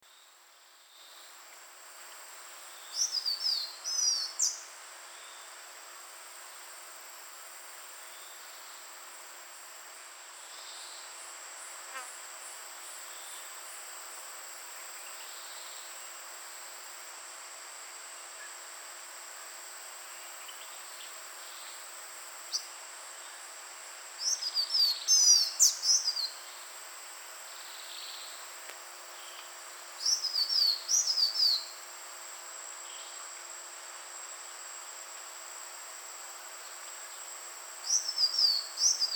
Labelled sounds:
Green Iora (Aegithina viridissima)
- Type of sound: song
- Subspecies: viridissima
- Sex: male
- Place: Tioman, road to Juara, Malaysia
- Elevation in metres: 280
- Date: 2013-09-29 10:13